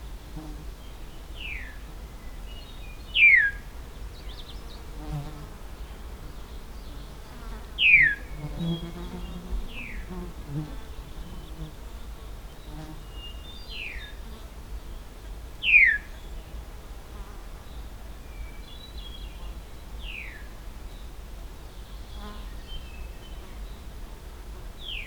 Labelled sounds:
Veery (Catharus fuscescens)